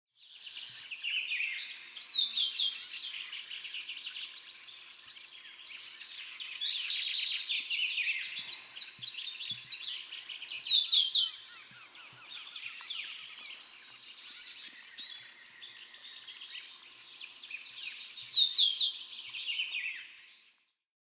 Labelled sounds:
Rufous-collared Sparrow (Zonotrichia capensis)
- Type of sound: song
- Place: Santa Laura pass, Salta, Argentina
- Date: 2013-10-16 07:00